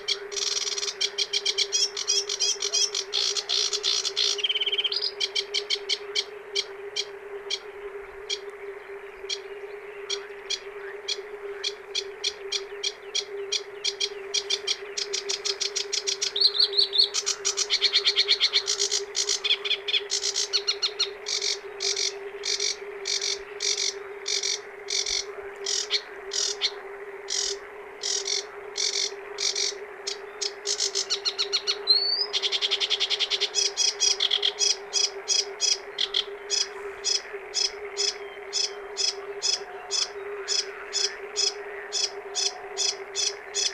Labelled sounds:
Sedge Warbler (Acrocephalus schoenobaenus)
- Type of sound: song